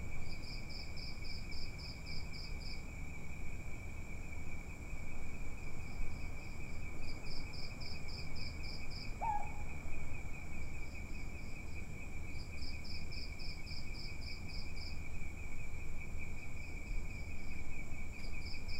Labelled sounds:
Collared Scops Owl (Otus lettia)
- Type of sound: song